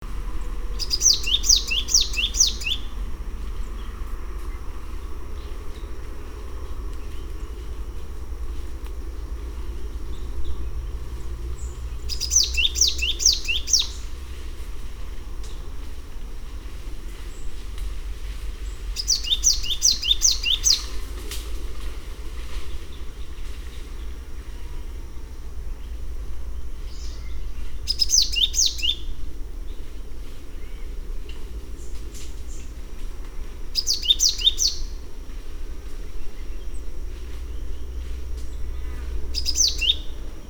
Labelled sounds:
Loten's Sunbird (Cinnyris lotenius)
- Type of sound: call
- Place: Tambdi Surla, Bhagwan Mahaveer Wildlife Sanctuary, Goa, India
- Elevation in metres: 190
- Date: 2013-11-26 08:30